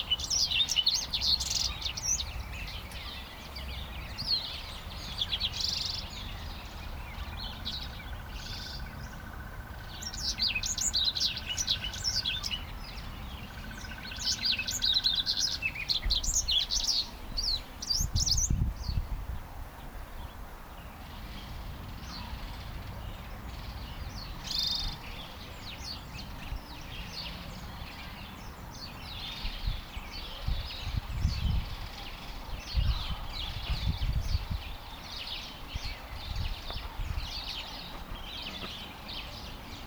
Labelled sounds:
Yellow Canary (Crithagra flaviventris)
- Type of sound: song